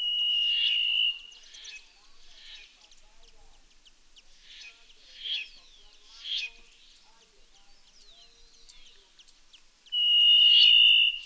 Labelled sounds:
Ocellated Quail (Cyrtonyx ocellatus)
- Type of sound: call